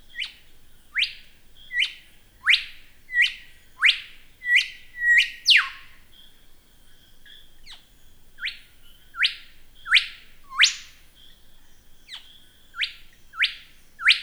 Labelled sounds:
Oriole Whistler (Pachycephala orioloides)
- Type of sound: song